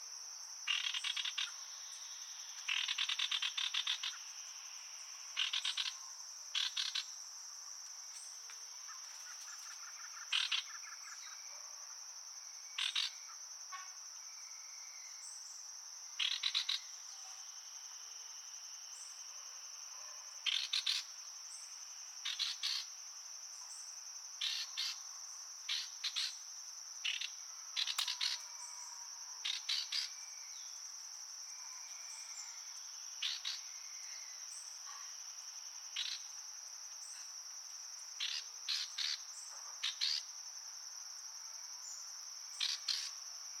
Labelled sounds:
Bay Wren (Cantorchilus nigricapillus)
- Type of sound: alarm call
- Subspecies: nigricapillus
- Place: Pichincha: Mindo 1275 m, Ecuador
- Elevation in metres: 1300
- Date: 2023-09-11 16:30